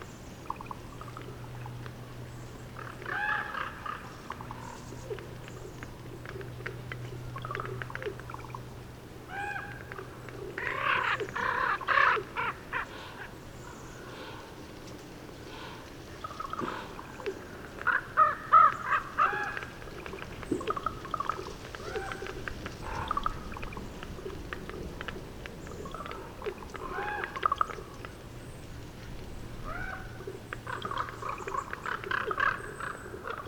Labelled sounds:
Northern Raven (Corvus corax)
- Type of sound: call